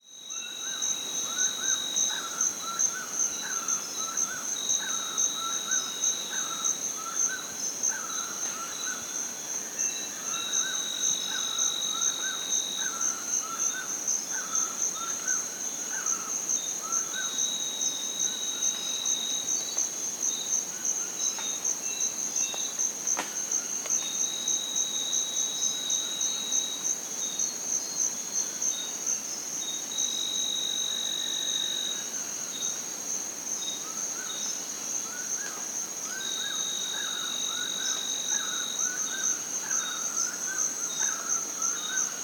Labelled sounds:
Collared Puffbird (Bucco capensis)
- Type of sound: song
- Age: adult
- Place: Porto Alegre camp -- Biological Dynamics of Forest Fragments Project, Brazil
- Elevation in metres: 130
- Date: 2018-07-05 05:50